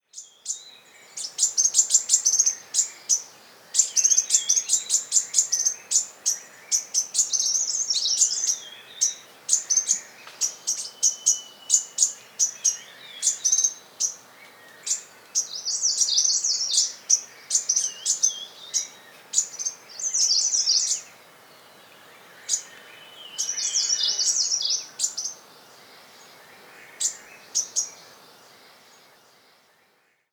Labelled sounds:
Green-tailed Sunbird (Aethopyga nipalensis)
- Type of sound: call
- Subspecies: angkanensis
- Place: Doi Inthanon National Park, Summit, Thailand
- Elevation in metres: 2500
- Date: 2021-03-26 06:27